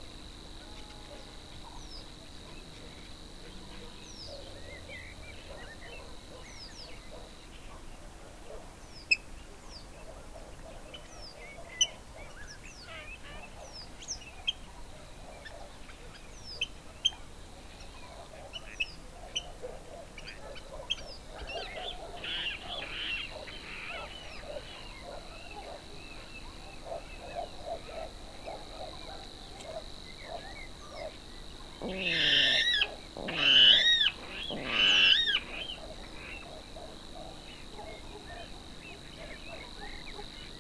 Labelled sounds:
Water Rail (Rallus aquaticus)